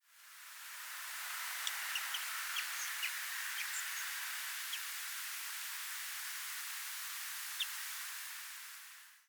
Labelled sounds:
Grey-flanked Cinclodes (Cinclodes oustaleti)
- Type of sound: Duet calls, alarm call, call
- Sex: female, male
- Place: Av. Los Condores, Farrellones, Chile
- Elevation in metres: 2600
- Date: 2019-08-25 17:30
- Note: Estas son señales de contacto entre dos churretes chicos, uno mas grande que otro, junto con uno con la cresta erecta mientras estaban desplazándose. Entiendo esto como dueto de señales de contacto. These are contact calls between a pair of Grey-flanked cinclodes. One of them was bigger and displayed a erected crown. I interpreted this as a duet calls